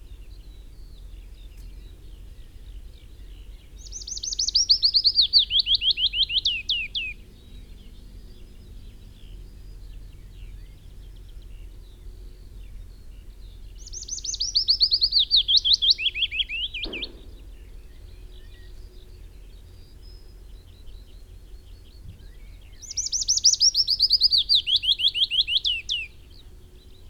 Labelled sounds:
Willow Warbler (Phylloscopus trochilus)
- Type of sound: song